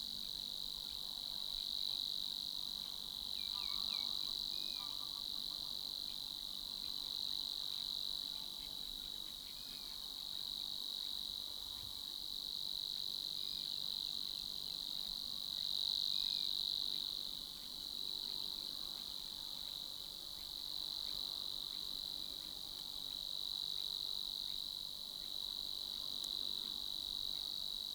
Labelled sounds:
Savi's Warbler (Locustella luscinioides)
- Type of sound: song